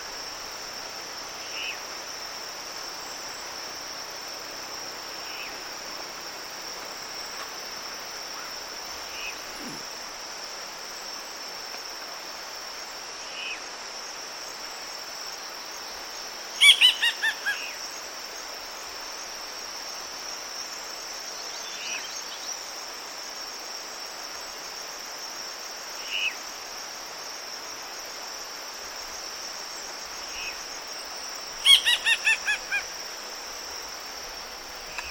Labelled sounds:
Spot-tailed Sparrowhawk (Accipiter trinotatus)
- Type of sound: song